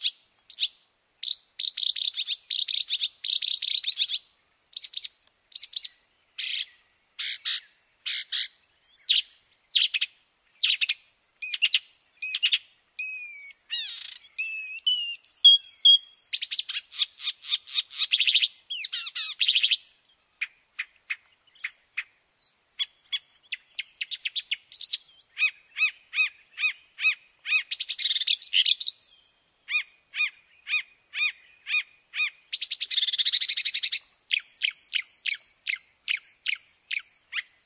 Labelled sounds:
Marsh Warbler (Acrocephalus palustris)